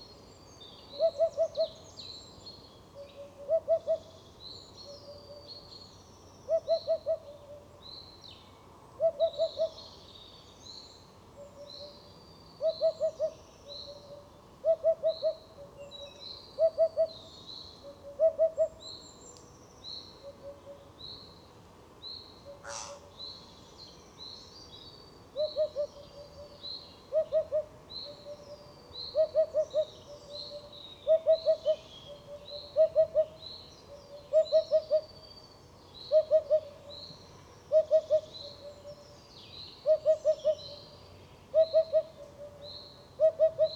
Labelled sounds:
Eurasian Hoopoe (Upupa epops)
- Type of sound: song